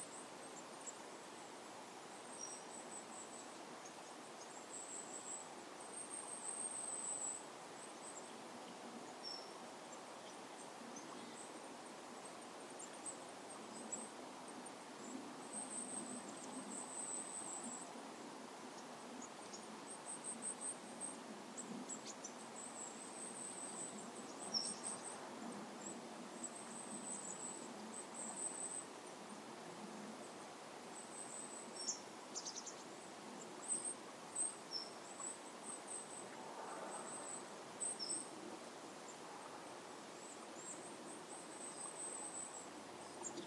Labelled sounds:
Common Kingfisher (Alcedo atthis)
- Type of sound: flight call